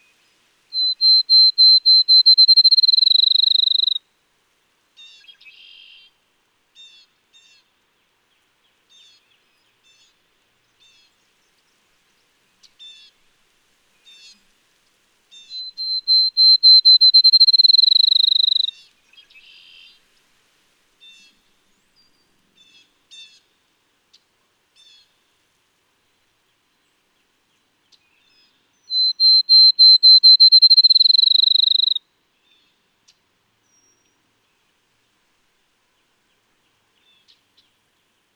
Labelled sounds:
Field Sparrow (Spizella pusilla)
- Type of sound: song